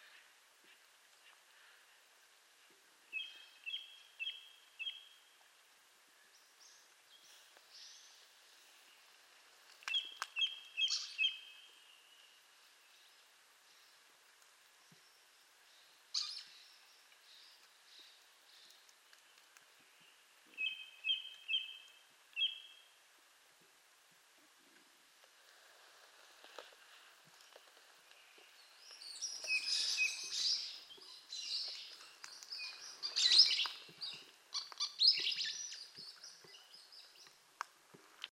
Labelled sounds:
Sulphur-bellied Flycatcher (Myiodynastes luteiventris)